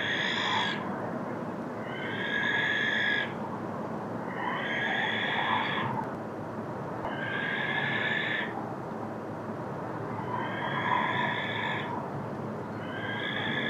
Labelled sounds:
Western Barn Owl (Tyto alba)